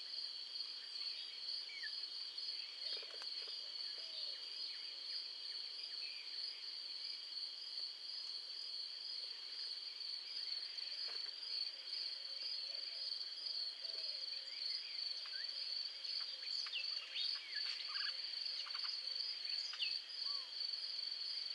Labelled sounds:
Hooded Oriole (Icterus cucullatus)